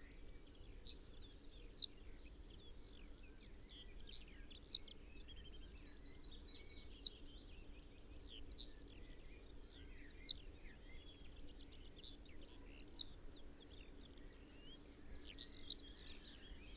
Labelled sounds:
Western Yellow Wagtail (Motacilla flava)